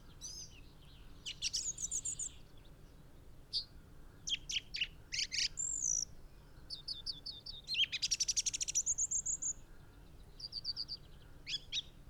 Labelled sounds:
Song Thrush (Turdus philomelos)
- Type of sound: song